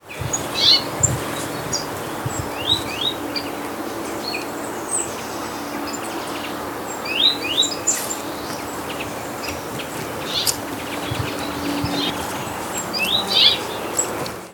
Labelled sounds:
Brambling (Fringilla montifringilla)
- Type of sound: call
- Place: Arrondissement de Saint-Brieuc (near Guerlédan), Côtes-d'Armor, Brittany, France
- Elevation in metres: 120
- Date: 2022-01-30 08:30